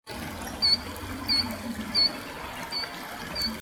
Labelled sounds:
Killdeer (Charadrius vociferus)
- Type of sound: call
- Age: adult
- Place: La Concepcion, Cajicá, Cundinamarca, Colombia
- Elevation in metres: 2500
- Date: 2020-09-18 15:00